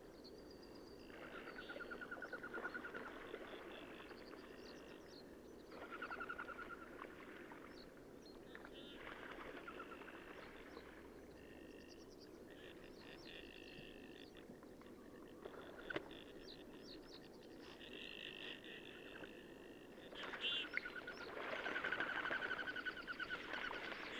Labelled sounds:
Common Goldeneye (Bucephala clangula)